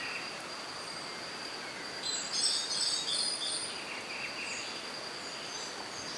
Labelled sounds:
Blacksmith Thrush (Turdus subalaris)
- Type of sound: song
- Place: Irani, Santa Catarina, Brazil
- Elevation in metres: 1000
- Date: 2014-01-19 10:00